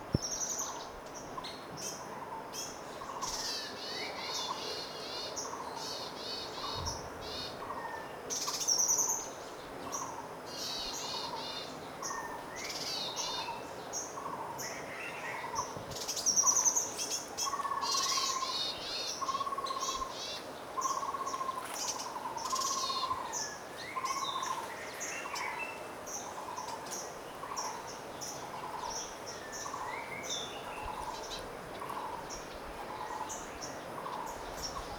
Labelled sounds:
White-bellied Erpornis (Erpornis zantholeuca)
- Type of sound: song
- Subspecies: griseiloris
- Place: Jiji Township, Taiwan
- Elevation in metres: 260
- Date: 2021-05-04 08:15